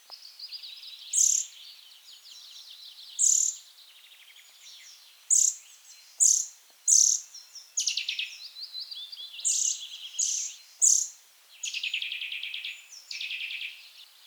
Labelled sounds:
Eurasian Nuthatch (Sitta europaea)
- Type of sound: alarm call
- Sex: male
- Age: adult
- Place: Planken Wambuis, Netherlands
- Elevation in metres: 40
- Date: 2021-05-12 11:47